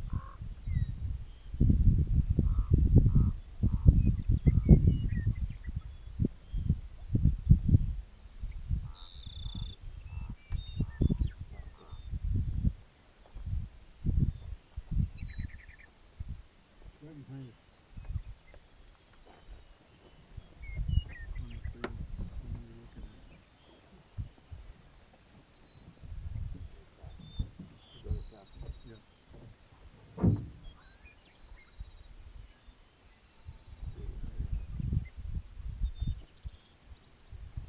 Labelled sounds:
Cassin's Sparrow (Peucaea cassinii)
- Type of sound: song